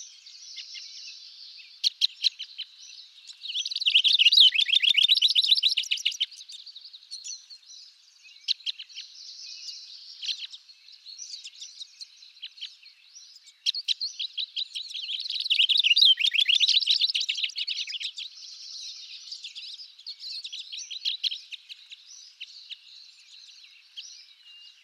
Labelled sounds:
Cassia Crossbill (Loxia sinesciuris)